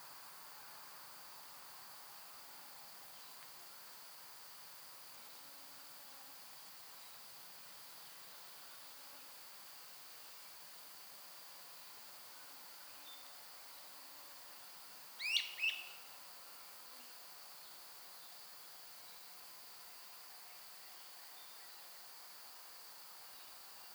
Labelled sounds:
Great Crested Flycatcher (Myiarchus crinitus)
- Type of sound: song